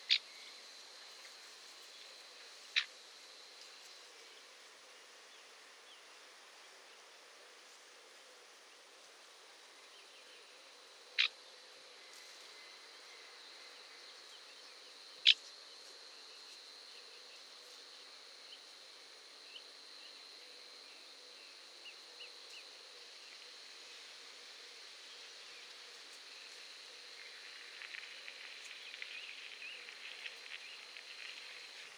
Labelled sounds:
Eurasian Reed Warbler (Acrocephalus scirpaceus)